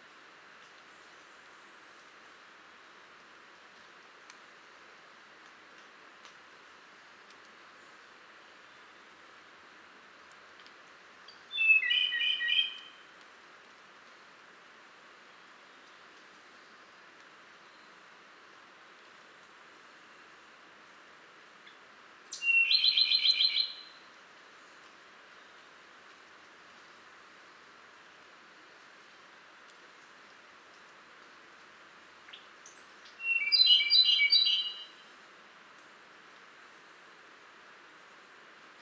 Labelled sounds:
Ryukyu Robin (Larvivora komadori)
- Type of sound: song